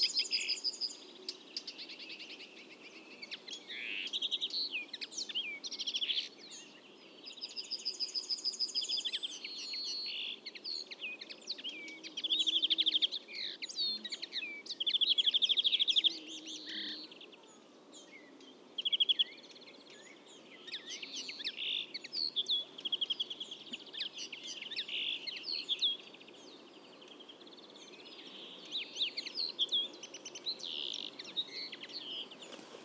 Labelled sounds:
Common Linnet (Linaria cannabina)
- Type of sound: song